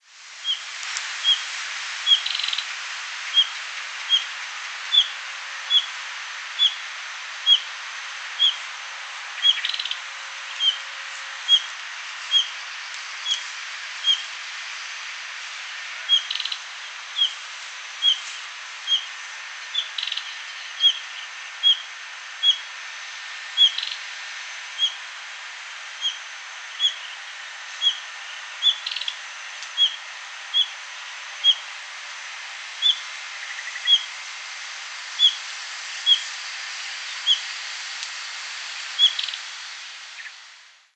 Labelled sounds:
Yellow-rumped Flycatcher (Ficedula zanthopygia)
- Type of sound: call
- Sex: male
- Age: adult
- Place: Singapore
- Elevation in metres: 0
- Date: 2020-11-15 08:00